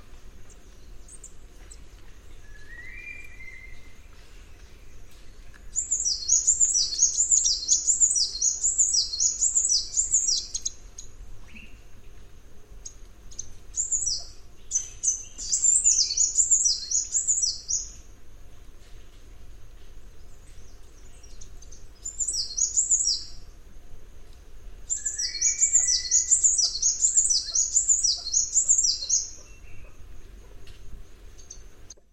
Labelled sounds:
Crimson-backed Sunbird (Leptocoma minima)
- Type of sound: call